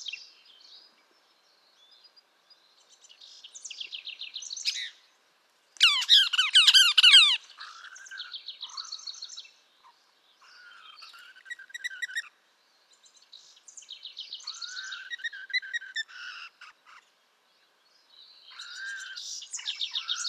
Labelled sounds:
Cassin's Kingbird (Tyrannus vociferans)
- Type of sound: call